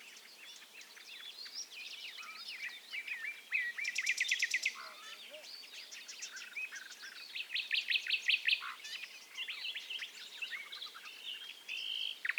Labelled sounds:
Common Nightingale (Luscinia megarhynchos)
- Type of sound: song